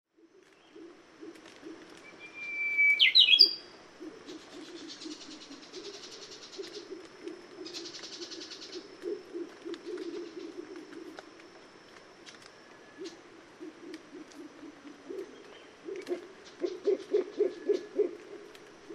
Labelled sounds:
Fiji Bush Warbler (Horornis ruficapilla)
- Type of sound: song
- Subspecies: ruficapilla
- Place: Vunisea - Namara Road, Kadavu, Fiji
- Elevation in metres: 100
- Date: 2012-06-28 15:25
- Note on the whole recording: Bird singing in lowest strata on edge of secondary forest moving slowly through dense cover. Recording equipment: Telinga Pro 7 Stereo Dat Mic, Sound Devices 702